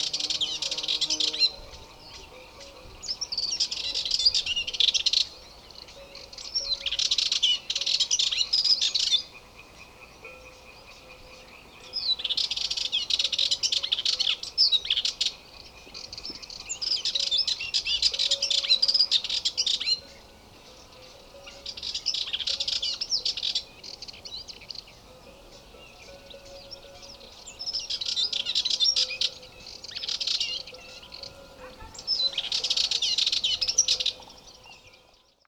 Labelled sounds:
Sardinian Warbler (Curruca melanocephala)
- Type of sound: song